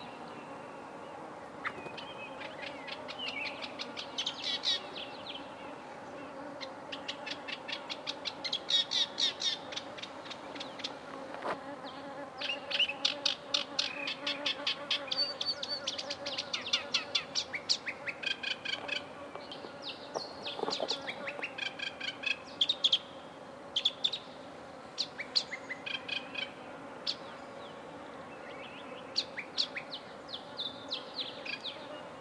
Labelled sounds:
African Reed Warbler (Acrocephalus baeticatus)
- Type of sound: song